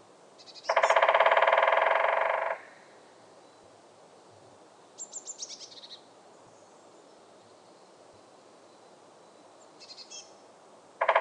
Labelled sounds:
White-backed Woodpecker (Dendrocopos leucotos)
- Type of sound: drumming